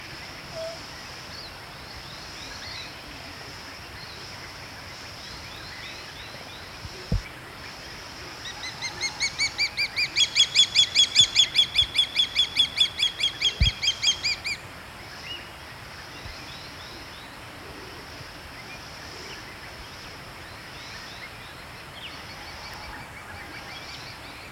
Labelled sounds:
Fiji Goshawk (Accipiter rufitorques)
- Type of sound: song
- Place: Mt Des Voeux Rd., Taveuni, Fiji
- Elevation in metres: 300
- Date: 2009-07-20 7:00